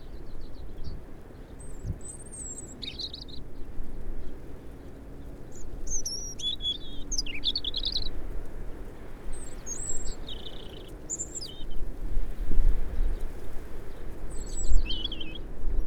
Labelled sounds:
European Robin (Erithacus rubecula)
- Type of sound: song